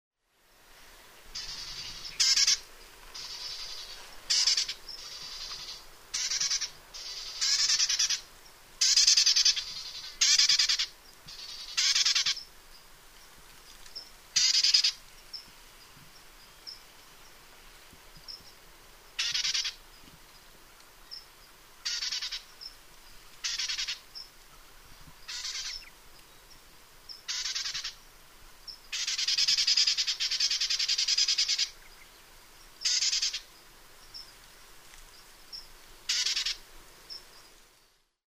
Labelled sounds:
Lesser Whitethroat (Curruca curruca)
- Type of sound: call
- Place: Birkat Al Mouz, Ad Dakhiliyah ‍Governorate, Oman
- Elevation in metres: 700
- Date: 2023-01-18 17:30